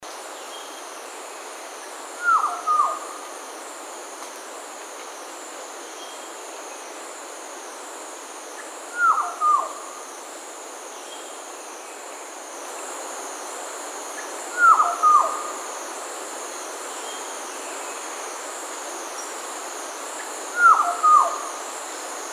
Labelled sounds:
Maroon Oriole (Oriolus traillii)
- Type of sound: song
- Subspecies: robinsoni
- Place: east of Ho Tuyen Lam Lake, Dalat Plateau, Lam Ha District, Lâm Đồng, Vietnam
- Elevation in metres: 1500
- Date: 2014-03-10 13:26
- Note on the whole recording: Same individual as on XC175767, XC175769